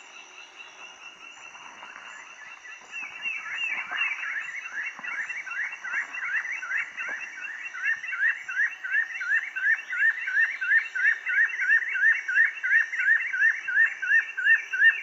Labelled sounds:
Spotted Puffbird (Bucco tamatia)
- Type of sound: song